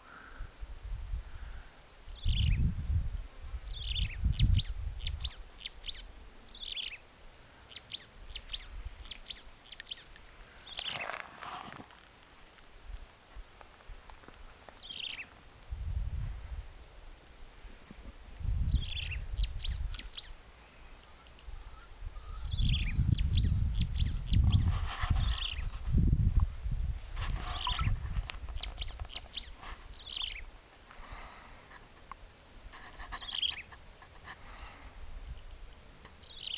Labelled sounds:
Levaillant's Cisticola (Cisticola tinniens)
- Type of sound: call